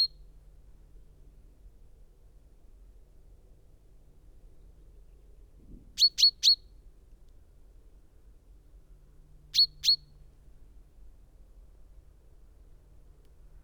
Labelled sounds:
Common Chaffinch (Fringilla coelebs)